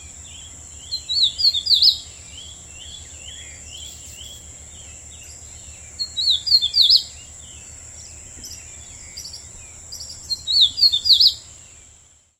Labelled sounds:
Isthmian Wren (Cantorchilus elutus)
- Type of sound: song